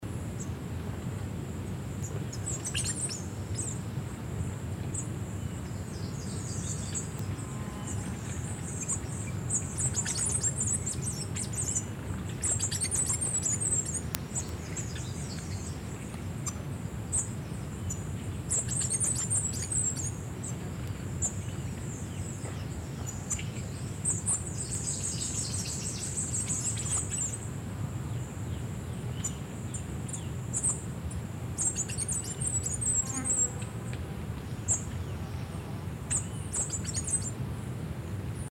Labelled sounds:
Blue-capped Tanager (Sporathraupis cyanocephala)
- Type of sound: song
- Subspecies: cyanocephala
- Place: Pichincha: Tandayapa ridge 3 km SSW Tandayapa, Ecuador
- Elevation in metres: 2300
- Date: 1997-05-03